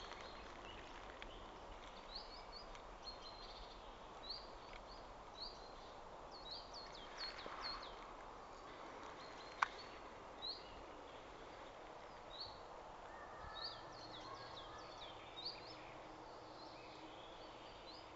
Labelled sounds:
Common Chiffchaff (Phylloscopus collybita)
- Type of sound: call